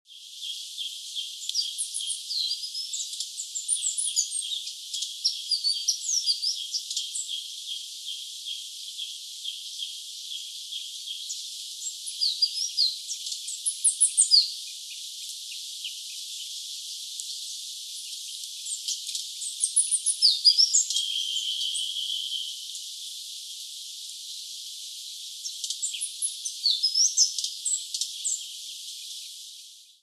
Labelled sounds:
White-eyed Slaty Flycatcher (Melaenornis fischeri)
- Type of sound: song
- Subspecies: fischeri
- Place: Gwassi Hills, Kenya
- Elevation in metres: 1850
- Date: 2014-11-04 10:00
- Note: Previously an unknown recording thought to be a sunbird sp. Now determined by field surveys to be the flycatcher